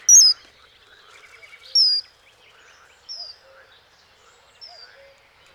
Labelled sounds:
Common Kingfisher (Alcedo atthis)
- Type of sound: flight call
- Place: Alter Flugplatz in Frankfurt-Bonames (near Frankfurt am Main), Darmstadt, Hessen, Germany
- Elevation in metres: 100
- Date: 2021-05-13 09:00